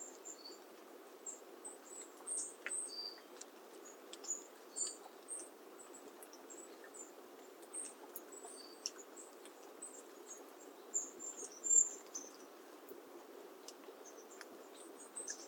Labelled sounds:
Common Firecrest (Regulus ignicapilla)